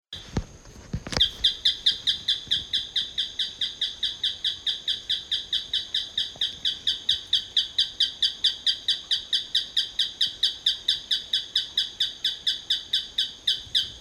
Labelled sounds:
Western Woodhaunter (Automolus virgatus)
- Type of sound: song
- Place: Pichincha: Reserva Natural Kapari, San Miguel de los Bancos, Ecuador
- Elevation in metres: 950
- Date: 2021-06-01 09:35
- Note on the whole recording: Response to playback of Choco Tapaculo